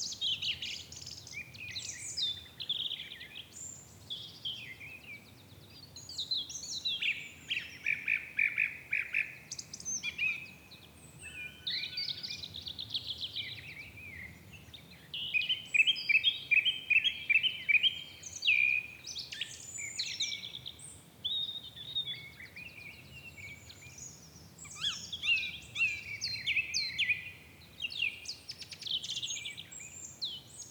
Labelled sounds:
Song Thrush (Turdus philomelos)
- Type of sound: song